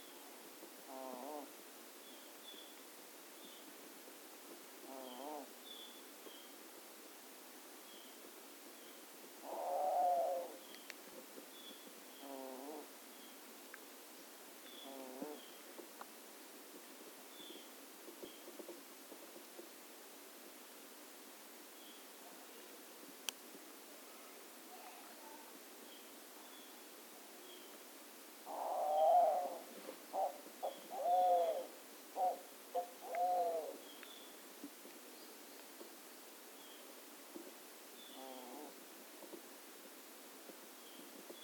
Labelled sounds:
Spot-winged Pigeon (Patagioenas maculosa)
- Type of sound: song